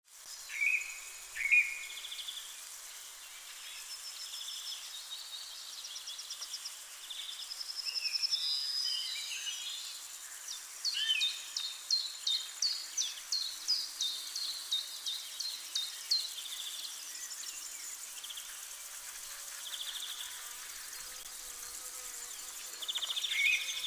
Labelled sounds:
Song Thrush (Turdus philomelos)
- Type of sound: song
- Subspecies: philomelos
- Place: Gmina Ełk (near Ełk), ełcki, warmińsko-mazurskie, Poland
- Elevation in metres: 130
- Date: 2016-06-25 10:00